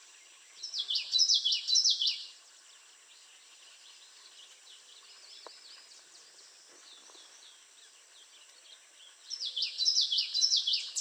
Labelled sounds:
Common Yellowthroat (Geothlypis trichas)
- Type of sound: song